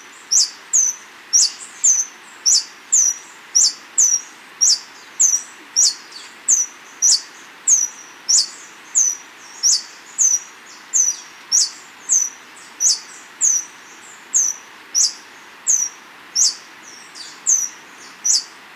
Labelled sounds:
Scale-throated Hermit (Phaethornis eurynome)
- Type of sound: call